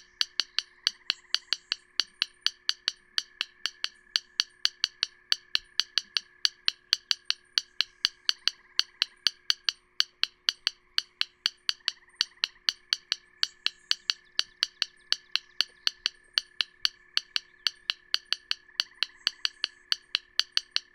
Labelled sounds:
Yellow Rail (Coturnicops noveboracensis)
- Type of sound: song